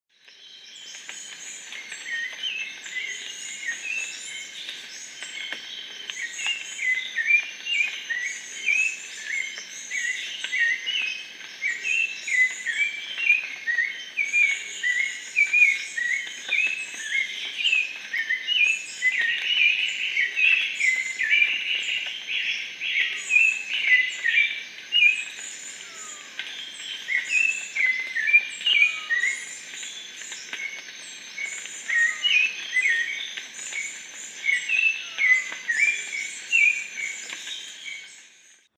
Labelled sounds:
Pale-vented Thrush (Turdus obsoletus)
- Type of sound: song
- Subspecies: parambanus
- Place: Esmeraldas: Playa de Oro, foothill zone ca. 7 km E of village, Río Santiago, Ecuador
- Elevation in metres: 450
- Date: 1997-06-22